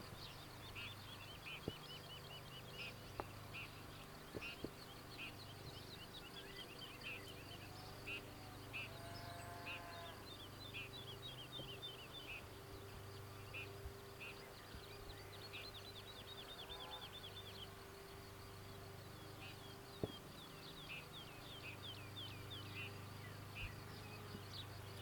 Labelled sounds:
Red-backed Shrike (Lanius collurio)
- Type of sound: call
- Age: adult
- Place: Arrondissement d'Avallon (near Island), Yonne, Bourgogne-Franche-Comté, France
- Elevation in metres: 220
- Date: 2022-06-02 16:48